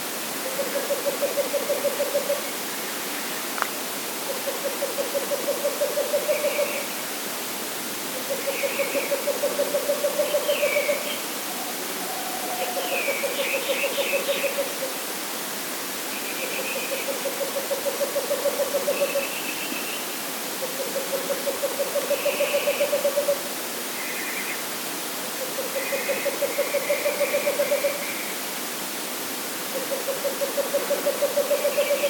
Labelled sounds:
Western Screech Owl (Megascops kennicottii)
- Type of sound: call
- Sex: female, male
- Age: adult
- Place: Rubio Canyon, Altadena, San Gabriel Mountains, Los Angeles County, California, United States
- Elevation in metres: 550
- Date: 2020-03-27 19:29
- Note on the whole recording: Monotonic male calls that do not accelerate at first, but then they transition into a form of bouncing ball calls. Higher-pitched female bouncing ball calls are also audible. Numerous, soft, short bursts of radio frequency interference are also audible from a mobile phone. Arg... Habitat: canyon floor with canyon live oak, California bay, and chaparral. The time was about 25 minutes after local sunset. Equipment: Sony PCM-M10 recorder and a Senneiser ME67 microphone. Edits to the file trimmed at both ends and normalized to -3 dB